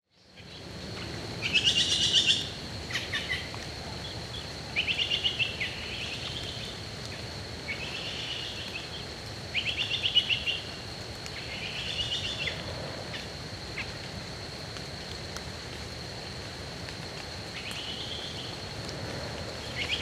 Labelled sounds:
Spangled Drongo (Dicrurus bracteatus)
- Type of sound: call
- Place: Coral Sea, Mackay Regional, Queensland, Australia
- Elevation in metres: 0
- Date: 2022-02-13 08:30